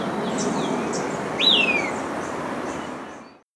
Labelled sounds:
Mountain Elaenia (Elaenia frantzii)
- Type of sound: call
- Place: Jardim Botanico, Bogotá, Colombia
- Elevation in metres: 2600
- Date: 2018-07-01 10:00